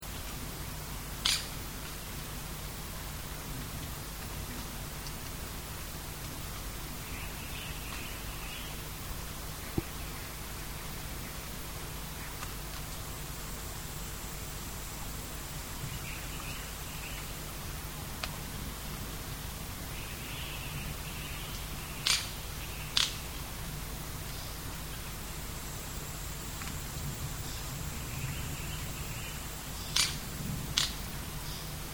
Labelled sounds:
White-bearded Manakin (Manacus manacus)
- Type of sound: wing snaps
- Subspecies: gutturosus
- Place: Parque do Zizo, Sao Paulo State, Brazil
- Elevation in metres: 630
- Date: 2005-11-23 17:20
- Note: from very tangled bushes inside forest